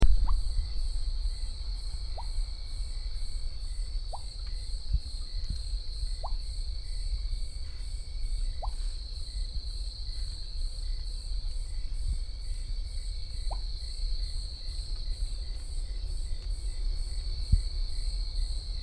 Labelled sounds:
Pauraque (Nyctidromus albicollis)
- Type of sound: call
- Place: Belo Oriente, Belo Oriente, Minas Gerais, Brazil
- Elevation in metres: 260
- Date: 2015-07-27 23:00